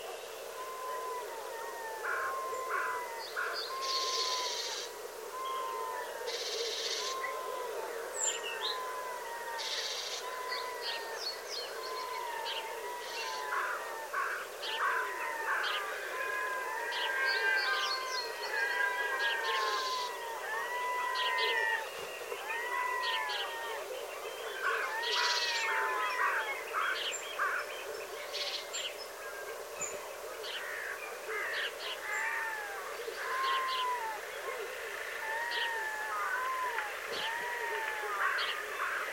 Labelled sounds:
Red-throated Loon (Gavia stellata)
- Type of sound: call
- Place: Straumsbukta SNI, Norway
- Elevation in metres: 0
- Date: 2012-05-07 05:45